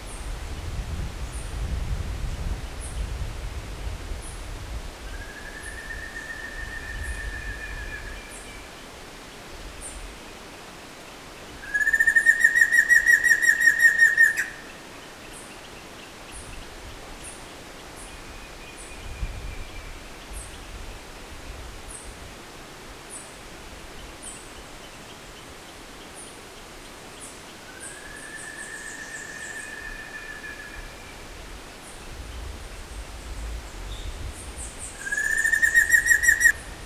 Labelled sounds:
Giant Antshrike (Batara cinerea)
- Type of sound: song